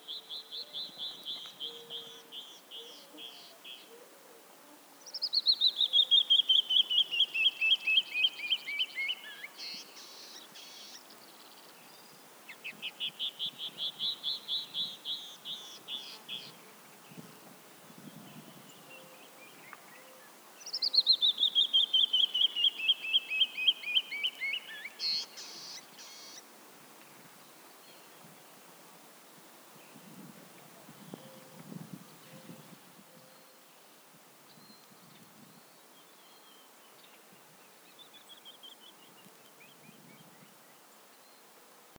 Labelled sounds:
Canyon Wren (Catherpes mexicanus)